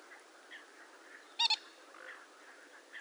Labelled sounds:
Common Moorhen (Gallinula chloropus)
- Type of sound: call
- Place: Arrondissement de Caen (near Saint-Pierre-du-Jonquet), Calvados, Normandy, France
- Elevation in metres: 0
- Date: 2024-04-08 02:36